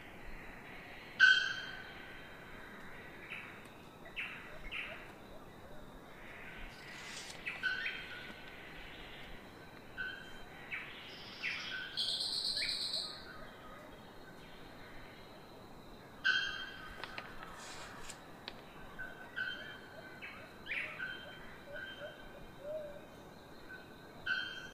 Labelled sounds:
Bare-throated Bellbird (Procnias nudicollis)
- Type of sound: song